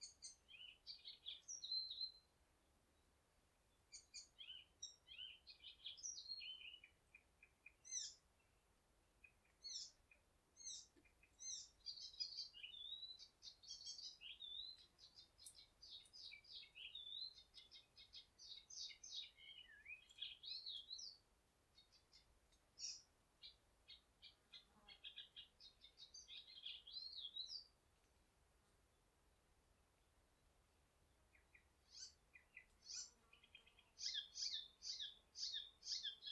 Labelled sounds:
Icterine Warbler (Hippolais icterina)
- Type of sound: song